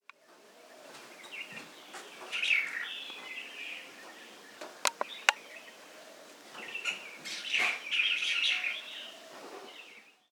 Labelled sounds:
Mauritius Bulbul (Hypsipetes olivaceus)
- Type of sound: song
- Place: Chamouny, Savanne, Mauritius
- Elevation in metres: 360
- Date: 2013-01-25 07:30